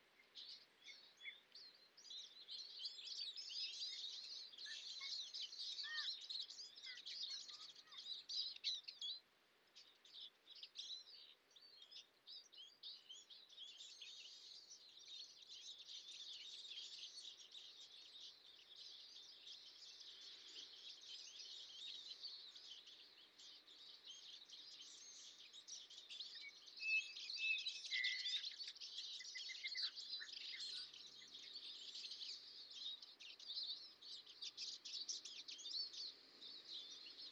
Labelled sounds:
Eurasian Siskin (Spinus spinus)
- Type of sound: song